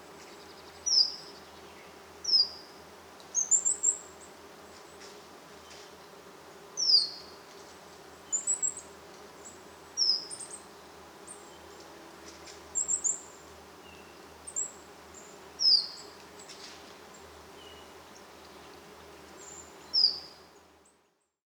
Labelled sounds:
Coal Tit (Periparus ater)
- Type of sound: call